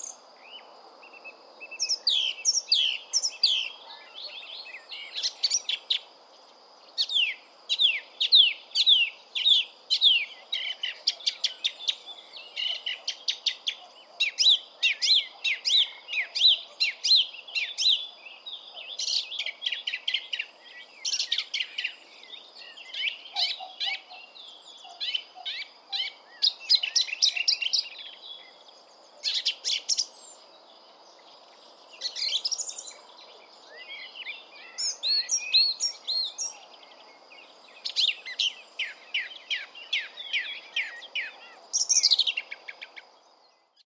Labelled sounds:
Song Thrush (Turdus philomelos)
- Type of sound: song